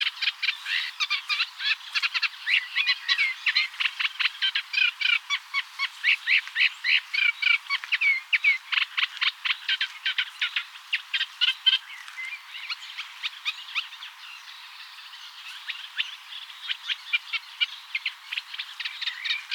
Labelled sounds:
Eurasian Reed Warbler (Acrocephalus scirpaceus)
- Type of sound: song
- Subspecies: scirpaceus
- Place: Karower Teiche, Berlin, Germany
- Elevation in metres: 50
- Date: 2014-05-29 07:18
- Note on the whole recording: song, recorded from a bird about 2 m away